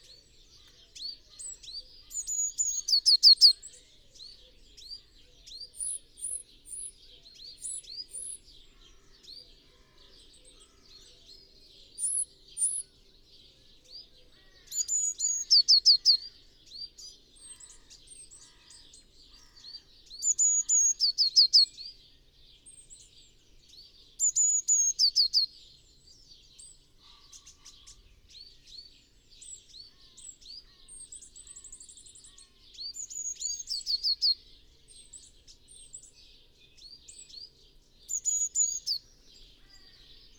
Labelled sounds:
Eurasian Blue Tit (Cyanistes caeruleus)